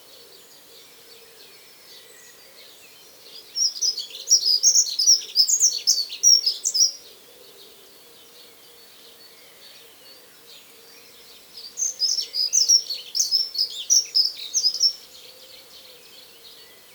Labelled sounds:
Dunnock (Prunella modularis)
- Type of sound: song
- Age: adult
- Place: Poitiers, Vienne, Nouvelle-Aquitaine, France
- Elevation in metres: 100
- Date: 2023-05-07 06:30